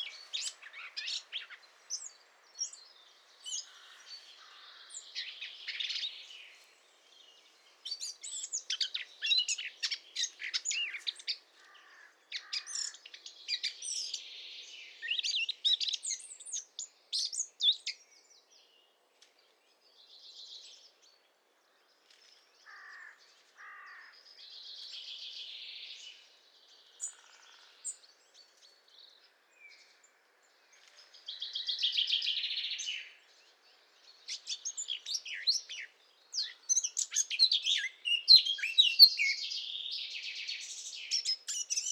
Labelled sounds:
Eurasian Blackcap (Sylvia atricapilla)